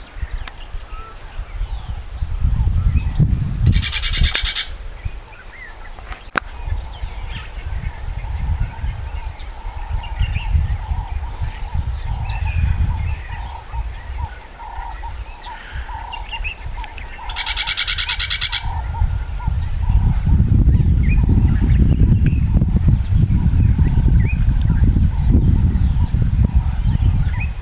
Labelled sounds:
Cardinal Woodpecker (Dendropicos fuscescens)